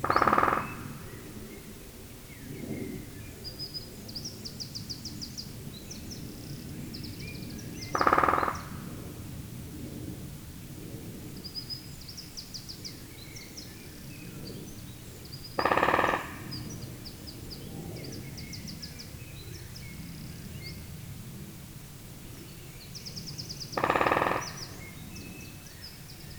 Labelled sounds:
Great Spotted Woodpecker (Dendrocopos major)
- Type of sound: drumming